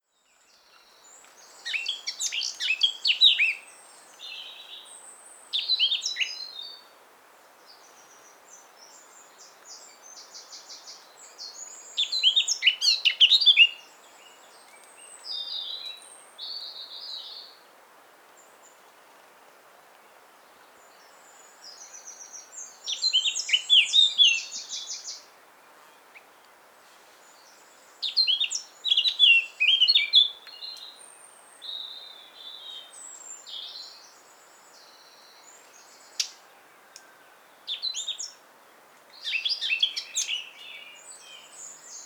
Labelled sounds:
Eurasian Blackcap (Sylvia atricapilla)
- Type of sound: call, song
- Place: Ain Draham, Jendouba, Tunisia
- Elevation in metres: 650
- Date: 2015-05-13 09:00
- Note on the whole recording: One call at 00:36. High-pass filtered (1000Hz, 6dB)